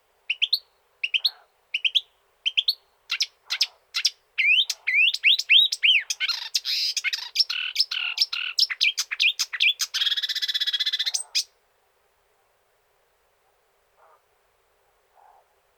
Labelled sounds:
Marsh Warbler (Acrocephalus palustris)
- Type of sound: song